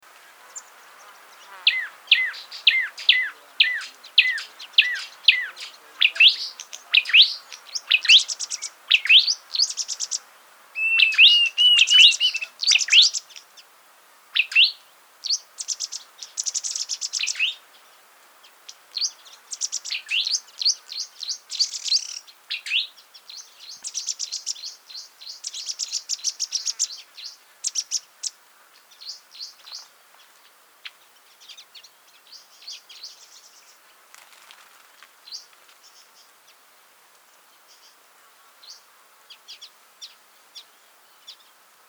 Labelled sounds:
Singing Cisticola (Cisticola cantans)
- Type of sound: song
- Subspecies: pictipennis
- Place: PDs Patch, W of Arusha, Arusha Region, Tanzania
- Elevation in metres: 1400
- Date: 2017-11-14 10:52